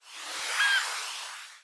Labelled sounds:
Bonelli's Eagle (Aquila fasciata)
- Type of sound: flight call
- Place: Guzargues, Hérault, Occitanie, France
- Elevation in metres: 160
- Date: 2017-05-28 10:00